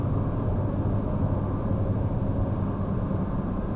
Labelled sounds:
American Tree Sparrow (Spizelloides arborea)
- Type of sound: nocturnal flight call
- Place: Township Of Cavan Monaghan (near Millbrook), Peterborough County, Ontario, Canada
- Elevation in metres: 260
- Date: 2022-11-02 06:00